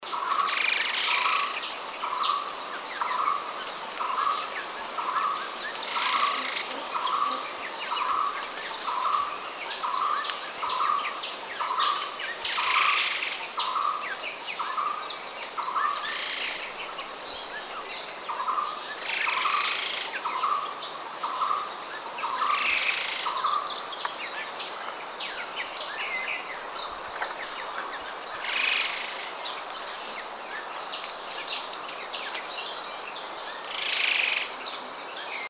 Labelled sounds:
White-cheeked Laughingthrush (Pterorhinus vassali)
- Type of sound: alarm call
- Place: east of Ho Tuyen Lam Lake, Dalat Plateau, Lam Ha District, Lâm Đồng, Vietnam
- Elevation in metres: 1500
- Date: 2014-03-09 09:40